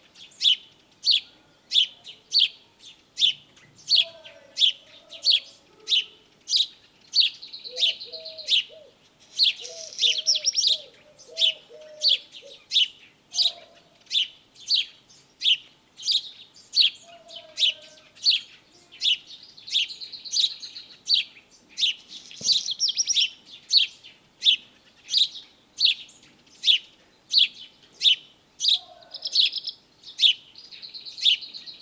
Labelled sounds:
House Sparrow (Passer domesticus)
- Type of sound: call
- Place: Gmina Krzemieniewo (near Bojanice), leszczyński, Wielkopolskie, Poland
- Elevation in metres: 100
- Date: 2022-05-02 05:19
- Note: Small old orchard in a small village adjacent to large cowshed. Left Recorder Zoom H5+Sennheiser MKE600. No edit